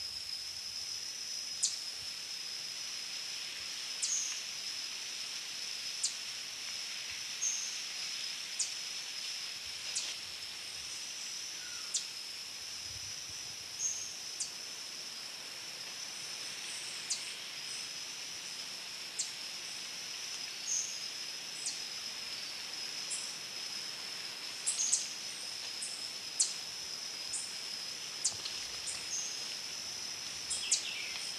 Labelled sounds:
Green Honeycreeper (Chlorophanes spiza)
- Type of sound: call